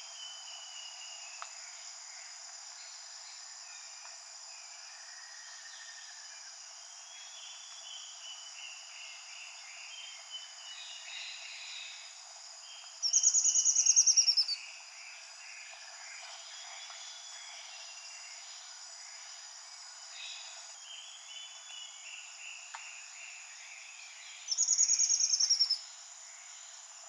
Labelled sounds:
Rio Madeira Stipplethroat (Epinecrophylla amazonica)
- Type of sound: song